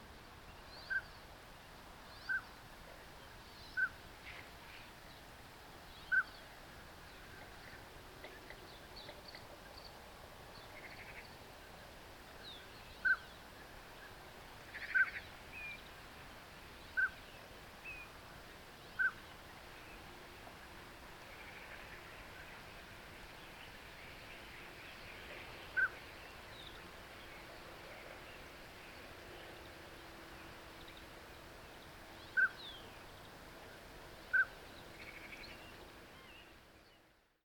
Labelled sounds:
Northern Pintail (Anas acuta)
- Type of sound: call